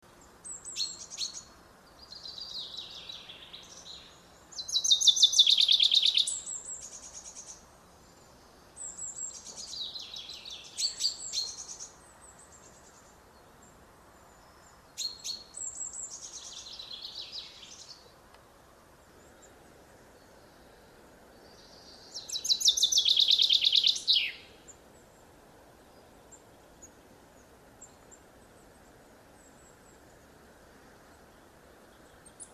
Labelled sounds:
Common Chaffinch (Fringilla coelebs)
- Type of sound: call, song
- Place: Königstuhl Heidelberg, Germany
- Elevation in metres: 550
- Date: 2019-02-20 11:01